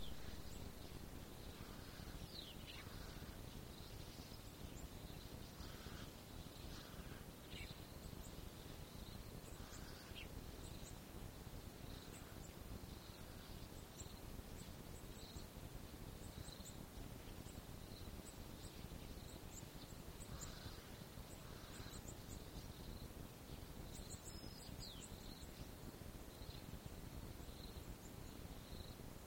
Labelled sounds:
African Citril (Crithagra citrinelloides)
- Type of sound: song
- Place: Lake Chelekleka, Ethiopia
- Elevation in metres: 1900
- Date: 2013-08-05 17:30